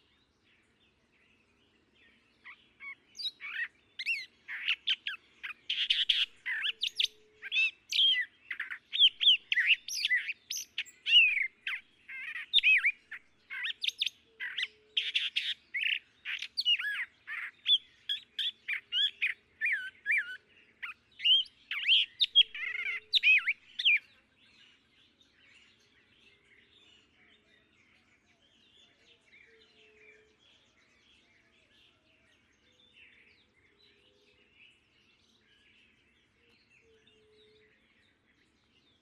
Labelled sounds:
Long-billed Thrasher (Toxostoma longirostre)
- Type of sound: song